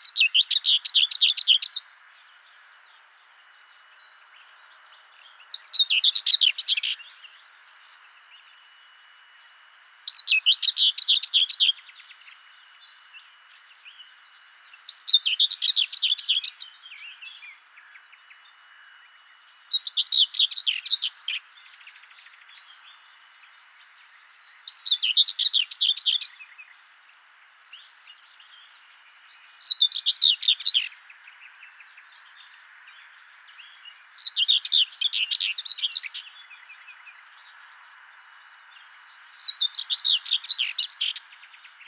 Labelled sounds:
Common Whitethroat (Curruca communis)
- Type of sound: song